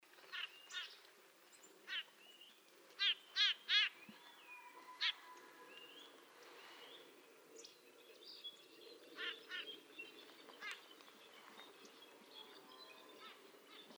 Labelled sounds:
Black-vented Oriole (Icterus wagleri)
- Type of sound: call
- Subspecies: castaneopectus
- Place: Rancho Santa Barbara, Sonora, Mexico
- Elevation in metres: 1300
- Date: 2016-03-22 06:41